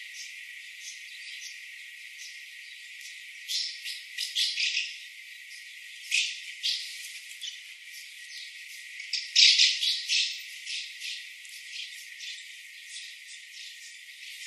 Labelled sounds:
Common House Martin (Delichon urbicum)